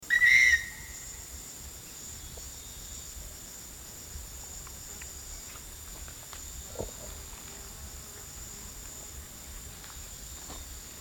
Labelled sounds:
Ratchet-tailed Treepie (Temnurus temnurus)
- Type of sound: call
- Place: Cuc Phuong National Park, Ninh Binh Province, Vietnam
- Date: 1996-01-08
- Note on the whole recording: bird calling repeatedly